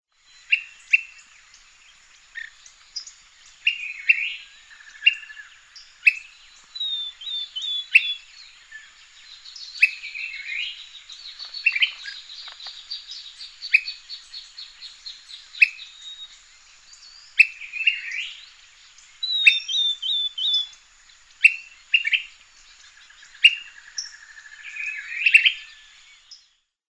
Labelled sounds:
Brown-crested Flycatcher (Myiarchus tyrannulus)
- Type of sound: call
- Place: Canoabo area, Carabobo, Venezuela
- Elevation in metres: 200
- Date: 1997-12-23 08:00
- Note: ID certainty 100%. (Archiv. tape 63 side B track 13 seq. B)